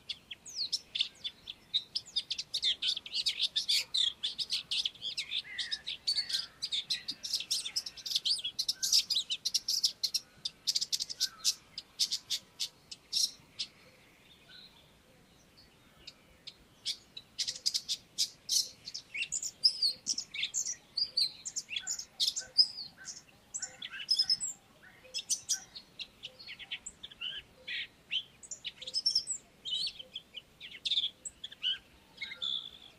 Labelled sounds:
Red-backed Shrike (Lanius collurio)